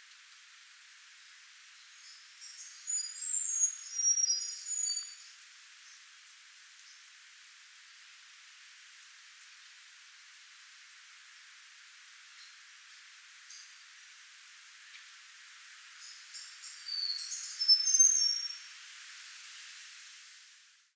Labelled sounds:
Grey Fantail (Rhipidura albiscapa)
- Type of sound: song